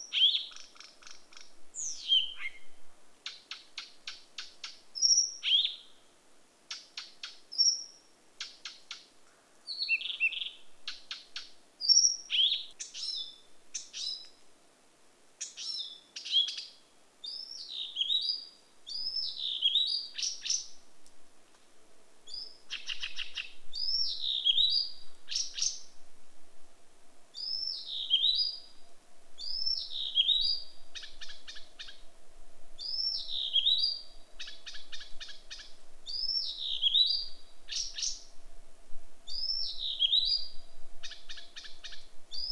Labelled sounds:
Blyth's Reed Warbler (Acrocephalus dumetorum)